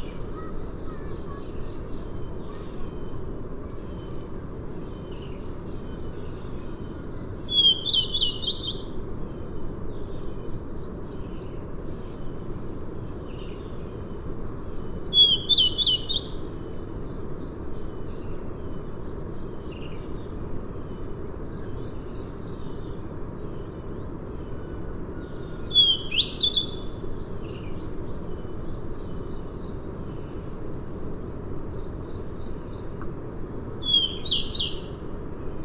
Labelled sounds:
Rusty-tailed Flycatcher (Ficedula ruficauda)
- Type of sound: song